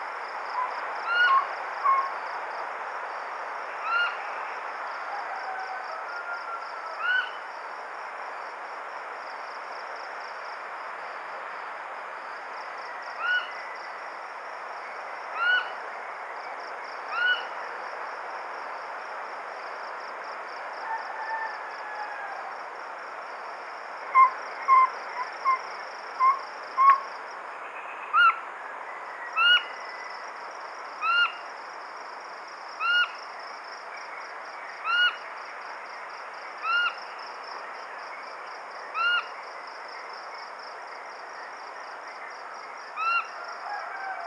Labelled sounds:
Simeulue Scops Owl (Otus umbra)
- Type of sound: call